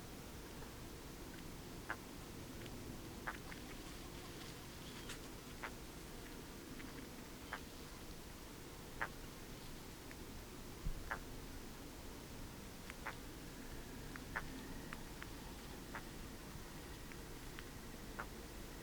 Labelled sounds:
Willow Ptarmigan (Lagopus lagopus)